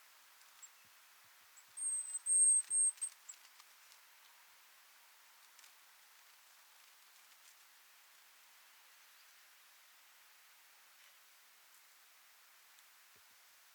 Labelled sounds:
Eurasian Blue Tit (Cyanistes caeruleus)